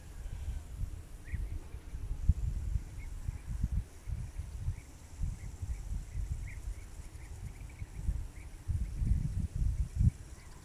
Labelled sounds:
European Bee-eater (Merops apiaster)
- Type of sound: call
- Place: Gmina Wąsosz (near Wąsosz), górowski, Województwo dolnośląskie, Poland
- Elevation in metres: 90
- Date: 2019-08-01 12:30
- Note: Comments: The exact location of the recording is not correct - the habitat was likely used for breeding. The area/county "gmina" in Polish is the most precise information about the location. Multiple bird in the recording. Recording modifications: Normalized (DC offset, peak amplitude to -2.0 dB). Modified using Audacity. Recorded with Huawei P30 Lite. Habitat (inc. vegetation and level): Fields; birds flying above a field on which some agricultural work with tractors was done. Behaviour: Feeding in the air. Sex (with ID cues): N/A. Weather and other conditions: Sunny noon. Comments on other birds: N/A